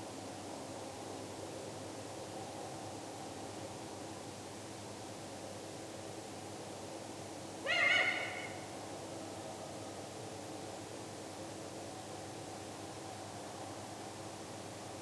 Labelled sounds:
Eurasian Eagle-Owl (Bubo bubo)
- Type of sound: call